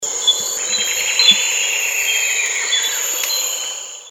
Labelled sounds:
Amazonian Barred Woodcreeper (Dendrocolaptes certhia)
- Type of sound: Song
- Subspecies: medius
- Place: Caxiuanã Scientific Station, Brazil
- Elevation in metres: 12
- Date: 2005-11-08 05:44